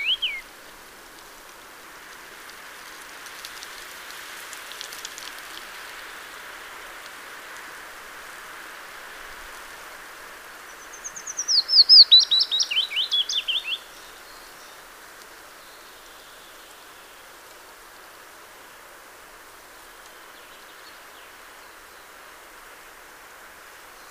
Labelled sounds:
Willow Warbler (Phylloscopus trochilus)
- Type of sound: song